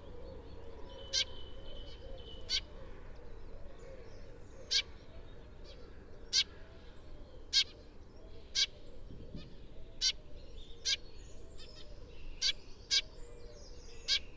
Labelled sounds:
Eurasian Tree Sparrow (Passer montanus)
- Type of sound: call